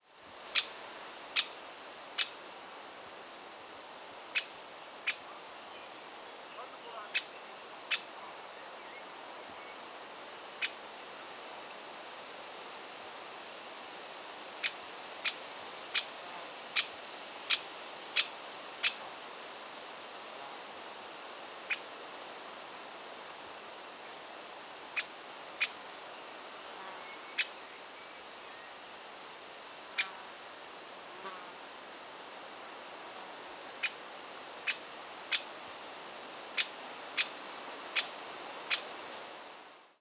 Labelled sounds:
Great Spotted Woodpecker (Dendrocopos major)
- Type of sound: call
- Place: Mélagues, Aveyron, Occitanie, France
- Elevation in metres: 800
- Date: 2017-06-08 15:05